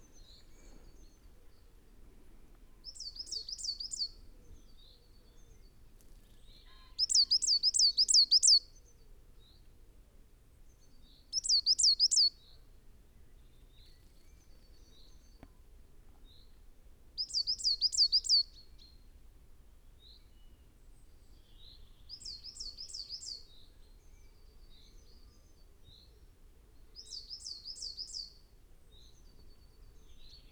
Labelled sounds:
Coal Tit (Periparus ater)
- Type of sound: song
- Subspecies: britannicus
- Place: Ryedale District (near West Lutton), North Yorkshire, England, United Kingdom
- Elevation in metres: 100
- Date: 2022-04-03 08:02